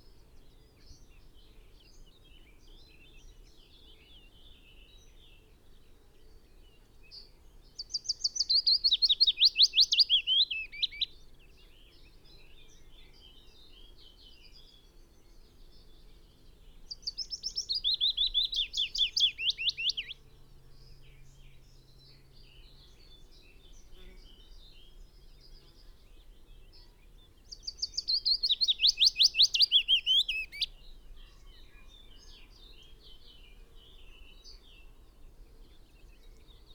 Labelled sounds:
Willow Warbler (Phylloscopus trochilus)